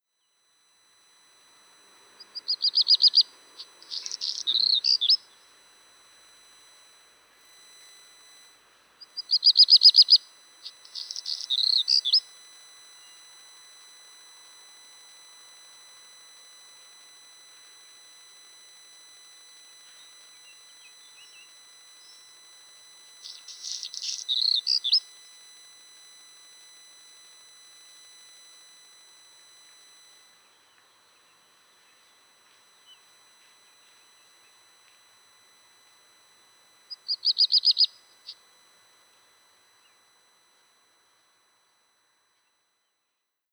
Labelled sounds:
Black Redstart (Phoenicurus ochruros)
- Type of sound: song
- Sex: male
- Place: Tartu, Tartu City, Tartu maakond, Estonia
- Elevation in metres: 60
- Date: 2021-06-07 06:30
- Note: Disturbance by electronic signal. HPF NR